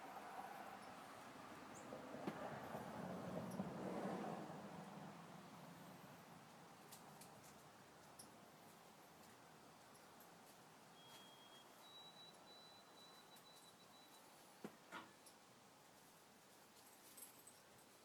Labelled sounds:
White-throated Sparrow (Zonotrichia albicollis)
- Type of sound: song